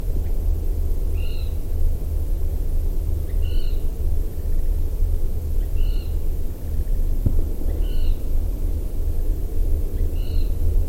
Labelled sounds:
Swainson's Thrush (Catharus ustulatus)
- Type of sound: call
- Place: Wood Buffalo (near Fort McMurray), Division No. 16, Alberta, Canada
- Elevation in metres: 260
- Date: 2015-05-28 22:30